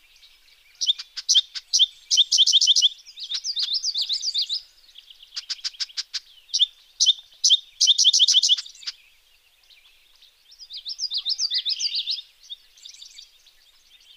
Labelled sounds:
Dickcissel (Spiza americana)
- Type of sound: song